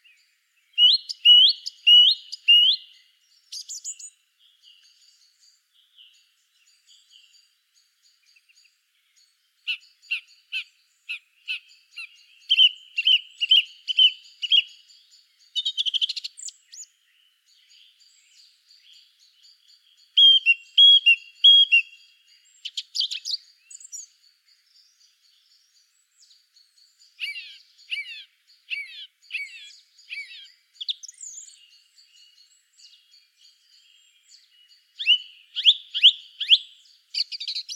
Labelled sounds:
Song Thrush (Turdus philomelos)
- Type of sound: song